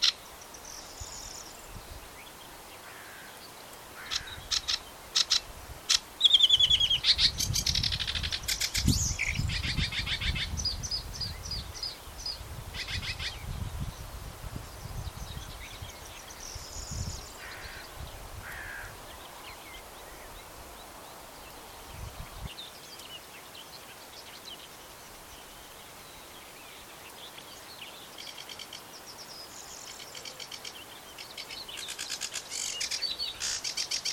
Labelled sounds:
Sedge Warbler (Acrocephalus schoenobaenus)
- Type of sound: song